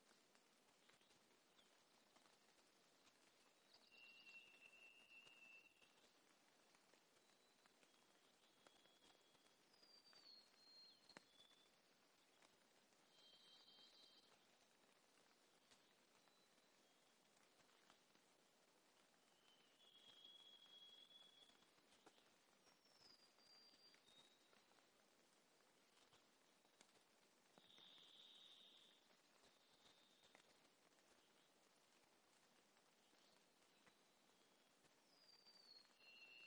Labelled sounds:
Varied Thrush (Ixoreus naevius)
- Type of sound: song